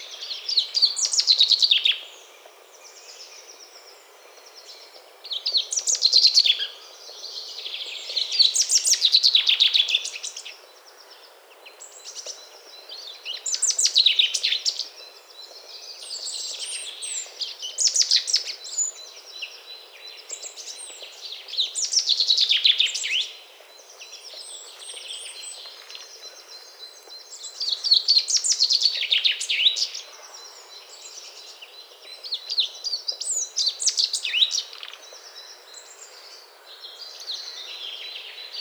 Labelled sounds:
Common Chaffinch (Fringilla coelebs)
- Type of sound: song